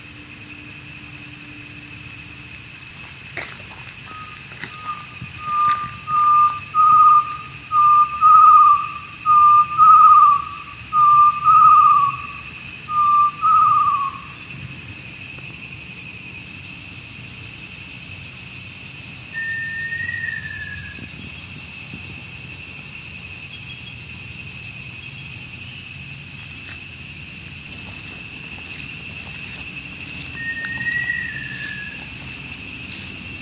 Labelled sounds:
Great Tinamou (Tinamus major)
- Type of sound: song
- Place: Sarapiquí, Heredia, Costa Rica
- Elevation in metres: 50
- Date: 2019-03-15 17:00
- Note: Last part is song of Little Tinamou